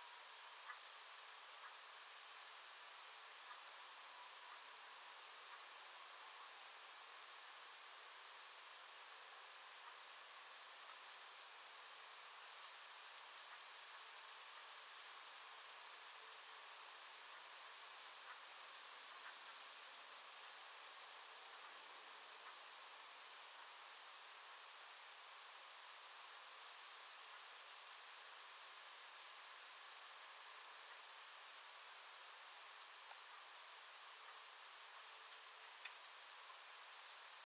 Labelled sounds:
Brant Goose (Branta bernicla)
- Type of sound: nocturnal flight call